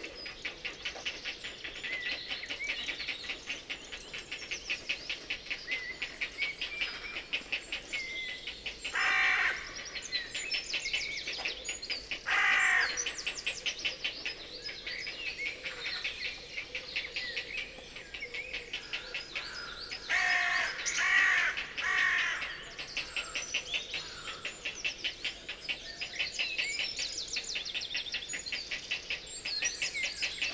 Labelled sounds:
Grey Heron (Ardea cinerea)